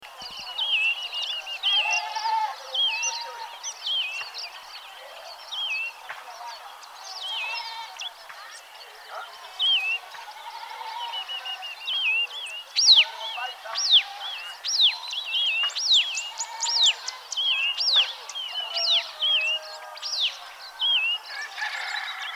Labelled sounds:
Yellow-throated Longclaw (Macronyx croceus)
- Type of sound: flight call
- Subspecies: croceus
- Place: Malawi, Lilongwe airport dambo, Central Region
- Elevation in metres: 1220
- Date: 2015-12-04 06:46